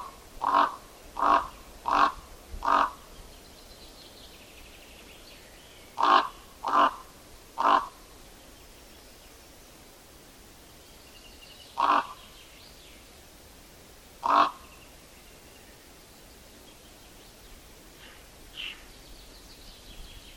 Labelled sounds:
Northern Raven (Corvus corax)
- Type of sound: call